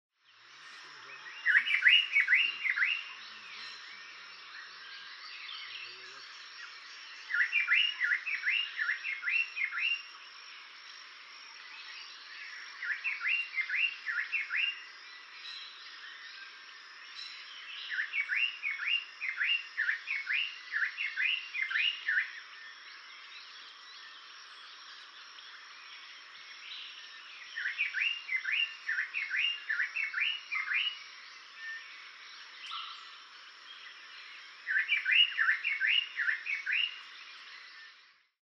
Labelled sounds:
Bush Blackcap (Sylvia nigricapillus)
- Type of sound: song
- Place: Oribi gorge, Kwazulu-Natal, South Africa
- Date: 2014-10-31 07:00